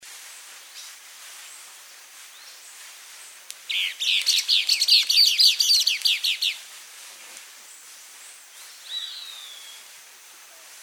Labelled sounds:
Three-striped Flycatcher (Conopias trivirgatus)
- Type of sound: song
- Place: PN Jau 2, State of Amazonas, Brazil
- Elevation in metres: 20
- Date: 2015-09-15 10:30
- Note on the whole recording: Response to playback from a pair perched about 8-10m up in dead branches at edge of clearing on side of creek. Simultaneously being videoed by Bret Whitney